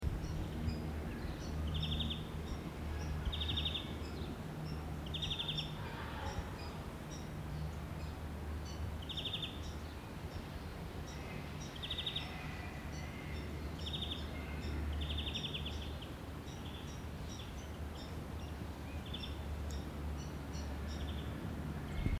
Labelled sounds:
European Greenfinch (Chloris chloris)
- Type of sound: call
- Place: Campo Charro (near Cilloruelo), Salamanca, Castilla y León, Spain
- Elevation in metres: 800
- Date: 2022-07-31 08:30